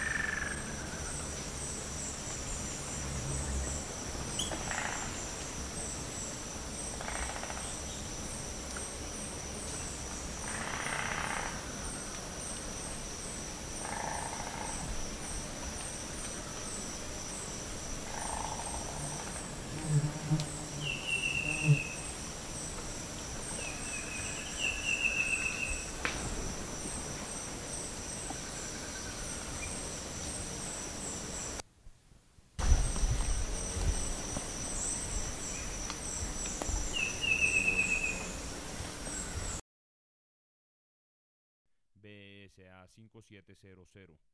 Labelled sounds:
Black-capped Becard (Pachyramphus marginatus)